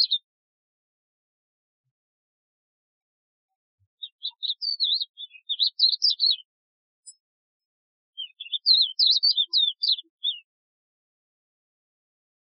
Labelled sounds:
Rufous-tailed Lark (Ammomanes phoenicura)
- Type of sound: call